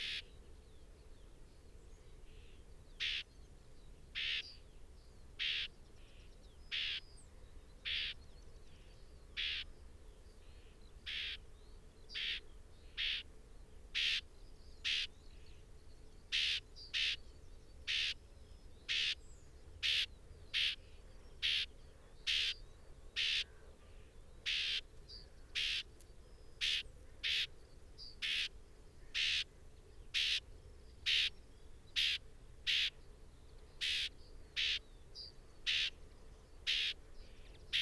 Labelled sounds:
Common Whitethroat (Curruca communis)
- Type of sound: call